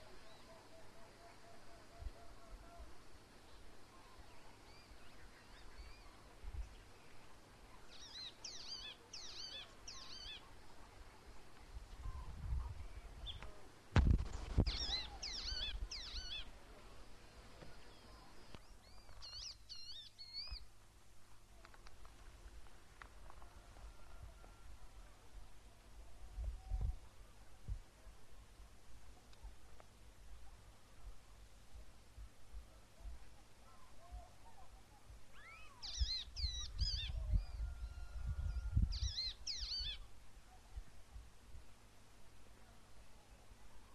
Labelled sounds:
Tropical Gnatcatcher (Polioptila plumbea)